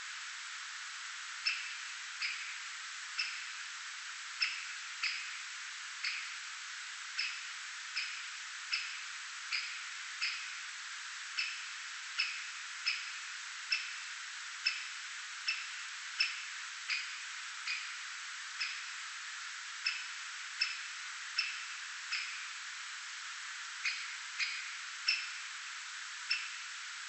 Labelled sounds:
Great Spotted Woodpecker (Dendrocopos major)
- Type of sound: call